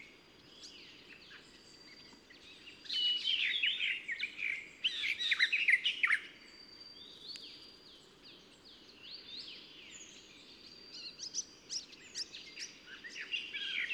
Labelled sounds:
Bronzed Drongo (Dicrurus aeneus)
- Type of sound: song